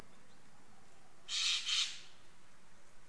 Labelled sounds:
Eurasian Jay (Garrulus glandarius)
- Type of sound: call
- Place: Miszkowice (near Bukówka), Kamienna Góra County, Lower Silesian Voivodeship, Poland
- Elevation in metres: 550
- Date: 2020-10-09 15:20